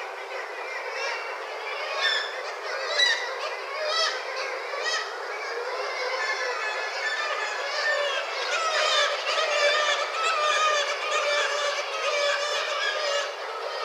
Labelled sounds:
Black-legged Kittiwake (Rissa tridactyla)